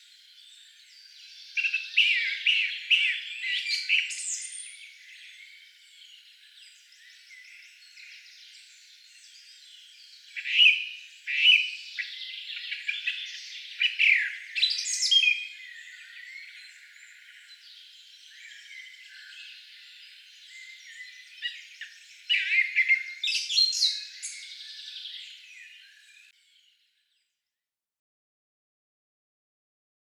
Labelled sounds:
Song Thrush (Turdus philomelos)
- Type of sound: song